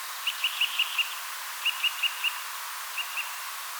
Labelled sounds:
Eurasian Nuthatch (Sitta europaea)
- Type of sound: call
- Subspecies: asiatica
- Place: Baikal Ringing Station, Tankhoy, Irkutsk, Russian Federation
- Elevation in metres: 440
- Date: 2018-06-09 08:46